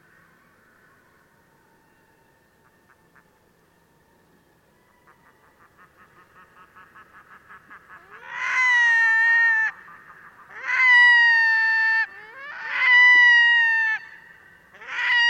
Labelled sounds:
Red-throated Loon (Gavia stellata)